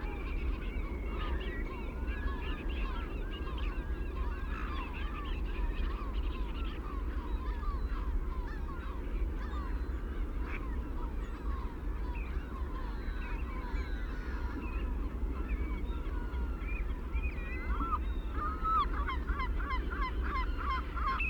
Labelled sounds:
Black-headed Gull (Chroicocephalus ridibundus)